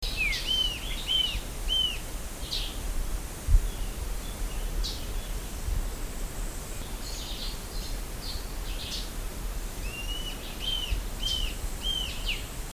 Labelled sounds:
Grey-capped Tyrannulet (Phyllomyias griseocapilla)
- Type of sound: song
- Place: RPPN Prima Luna, Nova Trento, Santa Catarina, Brazil
- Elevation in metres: 900
- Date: 2010-01-20